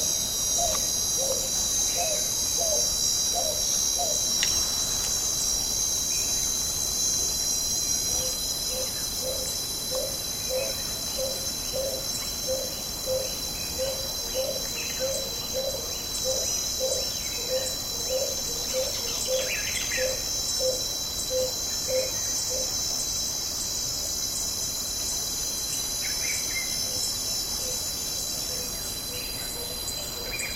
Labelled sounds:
Narina Trogon (Apaloderma narina)
- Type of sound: song